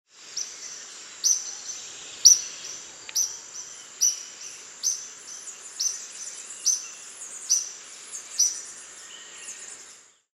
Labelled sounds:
Spotted Tody-Flycatcher (Todirostrum maculatum)